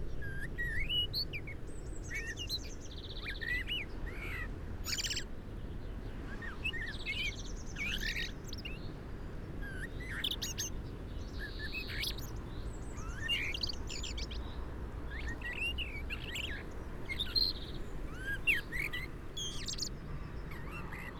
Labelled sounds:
Common Blackbird (Turdus merula)
- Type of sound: song